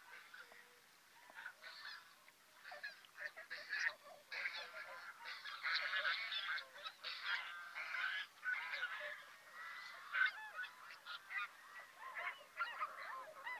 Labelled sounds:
Tundra Swan (Cygnus columbianus)